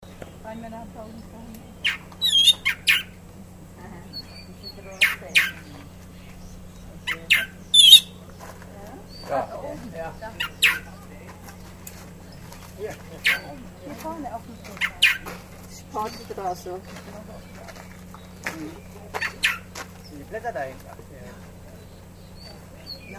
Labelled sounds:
Galapagos Mockingbird (Mimus parvulus)
- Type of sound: song
- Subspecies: parvulus
- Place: Puerto Ayora, Santa Cruz, Galapagos, Ecuador
- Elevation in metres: 10
- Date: 2010-04-11 15:30
- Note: A bird perched on a large opuntia cactus at the Charles Darwin Station. Human voices in background